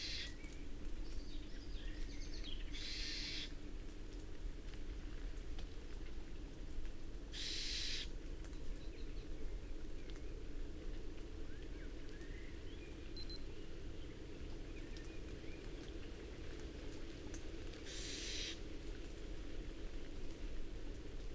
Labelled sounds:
Little Owl (Athene noctua)
- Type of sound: call
- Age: juvenile
- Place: Ryedale District (near Helperthorpe), North Yorkshire, England, United Kingdom
- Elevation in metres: 70
- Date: 2017-07-04 21:59
- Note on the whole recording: Little owl calls ... fledgling ... not filtered ... parabolic ... background noise ... droplets falling from trees ... recorded close to nest